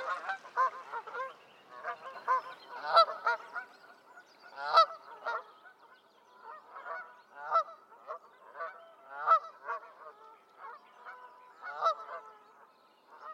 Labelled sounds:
Canada Goose (Branta canadensis)
- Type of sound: call